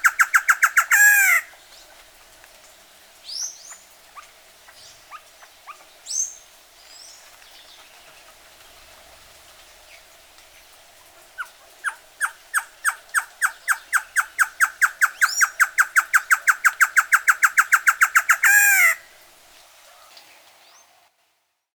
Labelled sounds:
Great Antshrike (Taraba major)
- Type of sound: song